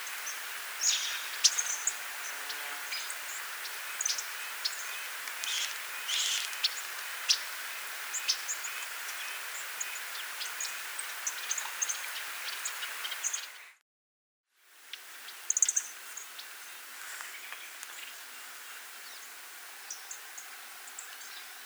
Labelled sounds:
Dark-eyed Junco (Junco hyemalis)